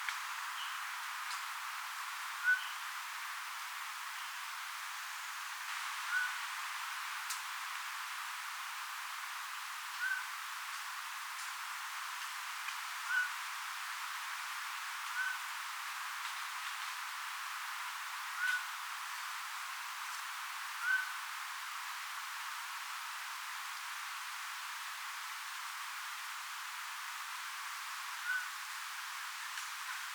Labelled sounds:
Forest Batis (Batis mixta)
- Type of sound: call
- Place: Unguja Ukuu (western part of Jozani NP_rarely visited_includes birds from just outside the forest), Tanzania
- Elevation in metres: 35
- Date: 2021-01-29 13:22